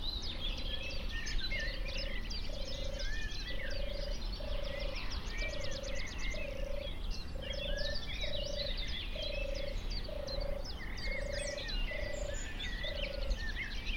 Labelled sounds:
European Turtle Dove (Streptopelia turtur)
- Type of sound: song
- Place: Mantinge, Midden-Drenthe, Drenthe, Netherlands
- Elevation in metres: 20
- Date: 2017-05-14 09:00